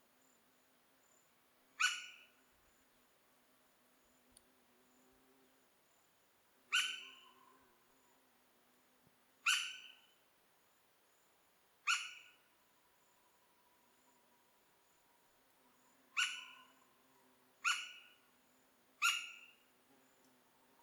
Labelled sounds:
Greater Yellownape (Chrysophlegma flavinucha)